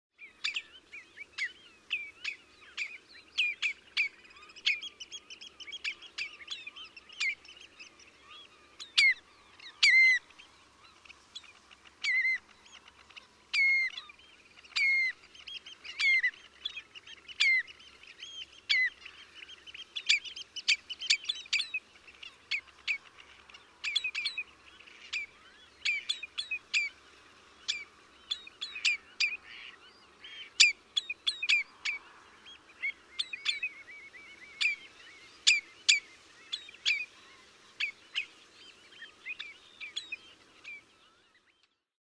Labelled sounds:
Common Redshank (Tringa totanus)
- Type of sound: call
- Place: Scherpenisse, Tholen, Zeeland, Netherlands
- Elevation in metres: 0
- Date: 2019-05-23 08:15
- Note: Calls of two birds, presumably alarming near their nest